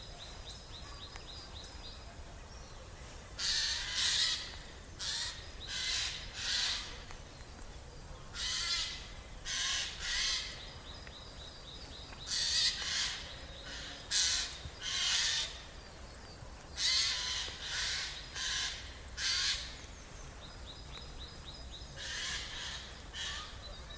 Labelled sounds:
Eurasian Jay (Garrulus glandarius)
- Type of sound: call